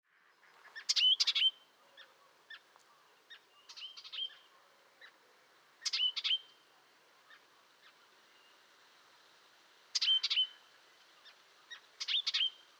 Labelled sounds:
Icterine Warbler (Hippolais icterina)
- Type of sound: call
- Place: Enebågsudden, Brevik, Västergötland, Sweden
- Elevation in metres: 90
- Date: 2017-07-10 20:01